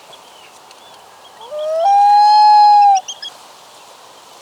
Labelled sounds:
Common Loon (Gavia immer)
- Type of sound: call
- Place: Northeastern Region, Iceland
- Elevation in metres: 40
- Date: 2018-07-27 06:00